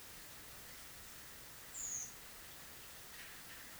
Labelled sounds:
Redwing (Turdus iliacus)
- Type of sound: call, flight call, nocturnal flight call
- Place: Aichtal, Stuttgart, Baden-Württemberg, Germany
- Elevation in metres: 380
- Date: 2023-11-09 23:15